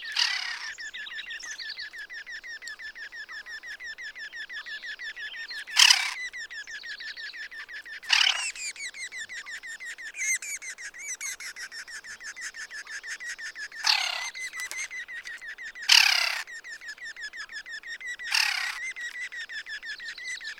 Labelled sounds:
Williamson's Sapsucker (Sphyrapicus thyroideus)